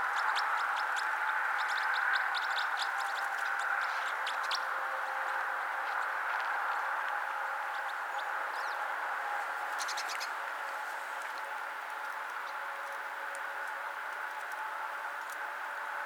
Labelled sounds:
Red Crossbill (Loxia curvirostra)
- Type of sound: call